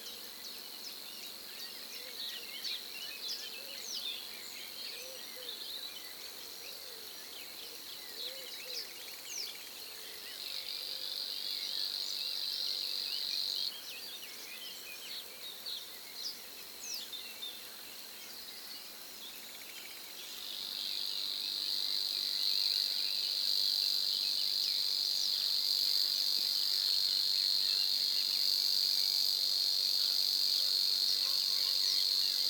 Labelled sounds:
Savi's Warbler (Locustella luscinioides)